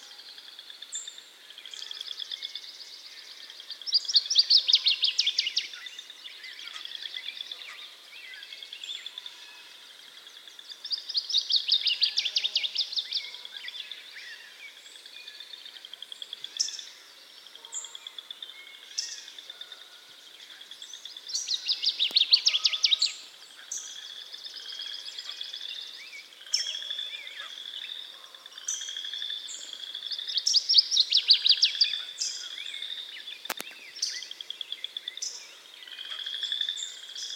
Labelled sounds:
Northern Waterthrush (Parkesia noveboracensis)
- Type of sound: song